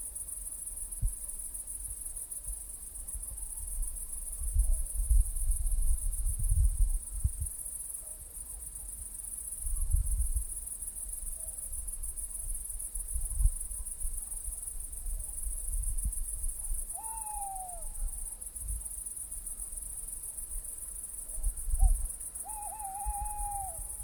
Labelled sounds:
Tawny Owl (Strix aluco)
- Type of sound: song